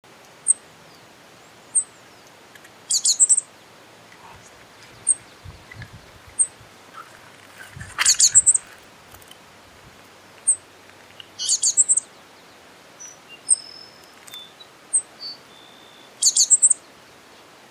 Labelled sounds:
Black-masked Finch (Coryphaspiza melanotis)
- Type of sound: song
- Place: Cocalzinho de Goiás, Goiás, Parque Estadual dos Pirineus, Brazil
- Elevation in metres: 1300
- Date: 2018-01-23 18:21